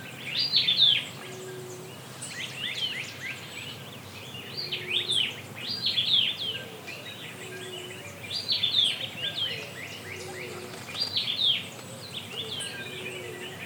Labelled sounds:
Puerto Rican Vireo (Vireo latimeri)
- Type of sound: song